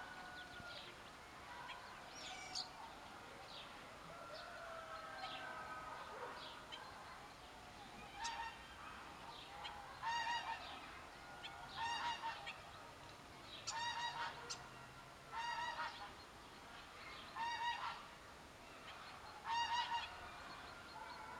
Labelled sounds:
Common Starling (Sturnus vulgaris)
- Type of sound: song